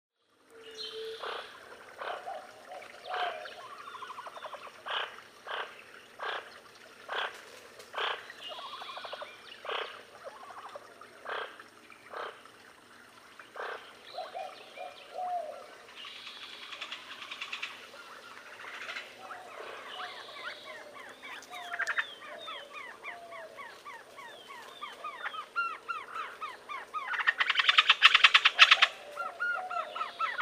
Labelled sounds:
Plain Chachalaca (Ortalis vetula)
- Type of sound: call
- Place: Santa Ana National Wildlife Refuge, Texas, United States
- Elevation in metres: 30
- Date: 2015-05-12 13:54
- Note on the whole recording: single bird walking alone for the first dozen seconds, then half dozen interacting on tree